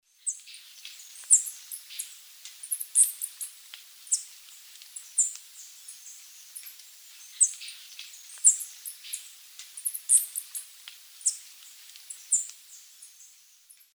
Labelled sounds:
Common Bush Tanager (Chlorospingus flavopectus)
- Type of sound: call, feeding calls
- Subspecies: phaeocephalus
- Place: Napo: 'Cabañas San Isidro', 1-2 km SW Cosanga, Ecuador
- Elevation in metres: 2050